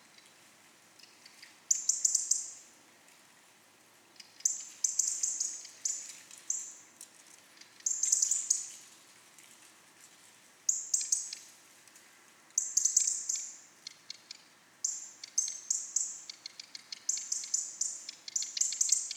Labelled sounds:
European Robin (Erithacus rubecula)
- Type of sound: call